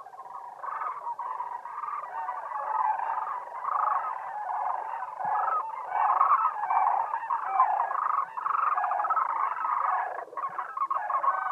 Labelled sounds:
Sandhill Crane (Antigone canadensis)
- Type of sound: call